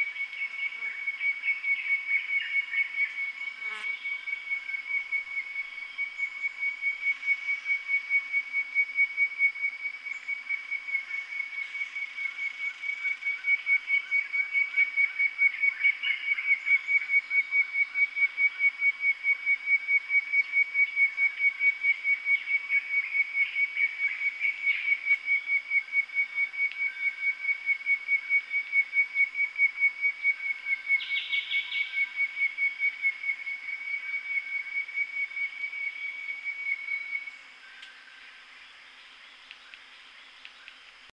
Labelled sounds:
Olive-green Camaroptera (Camaroptera chloronota)